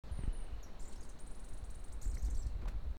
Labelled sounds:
Coppery-headed Emerald (Microchera cupreiceps)
- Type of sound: song
- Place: Chanchera, Monteverde, Costa Rica
- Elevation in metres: 1480
- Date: 2009-01-13